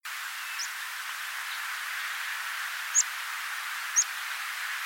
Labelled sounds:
Meadow Pipit (Anthus pratensis)
- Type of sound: call
- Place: Gedser, Kroghage, Denmark
- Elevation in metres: 3
- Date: 2017-11-05 07:38
- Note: Bird on migration. Filtering option 'high pass' used in Audacity. In addition, a volume increase applied